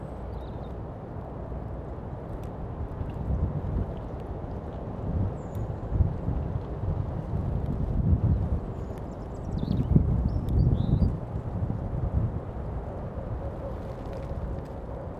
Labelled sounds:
European Robin (Erithacus rubecula)
- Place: Davydiv, Pustomytivs'kyi district, L'vivs'ka oblast, Ukraine
- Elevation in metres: 340
- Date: 2021-04-08 13:30